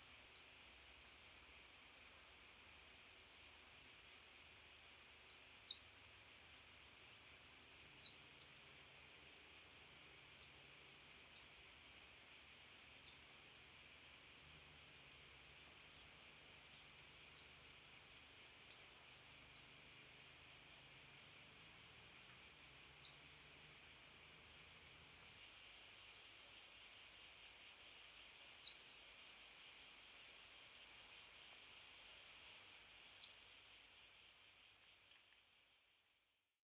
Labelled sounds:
Spotted Flycatcher (Muscicapa striata)
- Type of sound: call